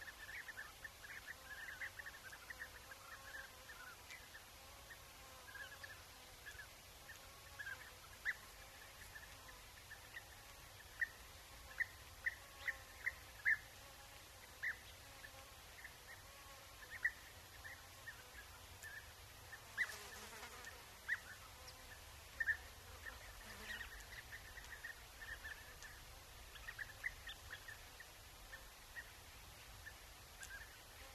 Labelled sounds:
European Bee-eater (Merops apiaster)